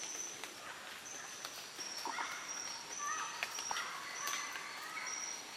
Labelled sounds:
Turquoise-fronted Amazon (Amazona aestiva)
- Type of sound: flight call, song
- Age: adult
- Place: Sinop, Cascalheiras - Mato Grosso, Brazil
- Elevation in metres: 340
- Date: 2023-02-18 7:49
- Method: in the hand